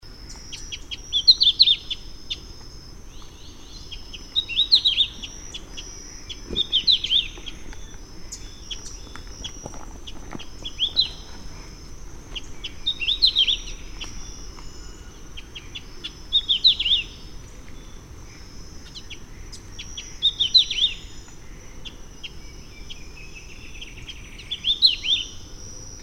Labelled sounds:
Dusky-capped Greenlet (Pachysylvia hypoxantha)
- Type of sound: song
- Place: Serra dos Carajás. Road to Salobo, Brazil
- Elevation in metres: 700
- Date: 2002-01-29 07:10